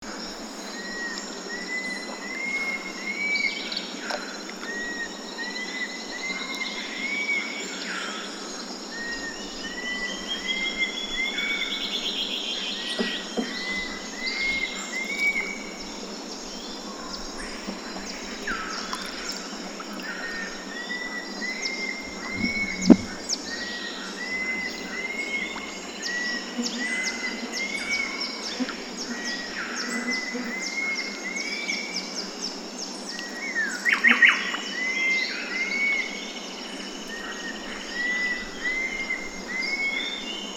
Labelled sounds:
Cinnamon Attila (Attila cinnamomeus)
- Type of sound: song
- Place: Cujubim, Rondônia, Brazil
- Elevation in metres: 110
- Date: 2014-11-07 07:00
- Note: FCF01121 - Fonoteca Casa da Floresta